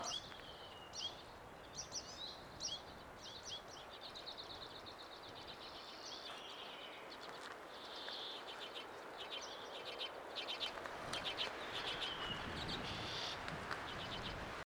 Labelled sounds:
Arctic Redpoll (Acanthis hornemanni)
- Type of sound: call
- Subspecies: exilipes
- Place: Vestre Jakobselv, Vadsø, Troms og Finnmark, Norway
- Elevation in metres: 30
- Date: 2022-05-18 09:30